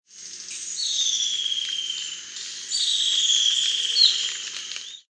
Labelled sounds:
Streak-headed Woodcreeper (Lepidocolaptes souleyetii)
- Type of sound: song
- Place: Carara NP area, Puntarenas, Costa Rica
- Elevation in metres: 10
- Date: 2010-03-23 07:00